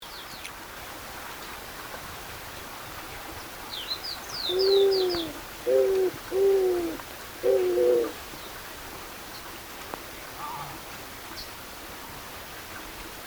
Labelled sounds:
Eared Dove (Zenaida auriculata)
- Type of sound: song
- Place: Estacion Biologica Juan Mazar Barnett, Lago Buenos Aires, Santa Cruz, Argentina
- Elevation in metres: 700
- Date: 2018-01-04 06:30
- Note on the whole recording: In riparian vegetation (mixed native shrubs and larger probably non-native willows) on a old estancia, about 20ft away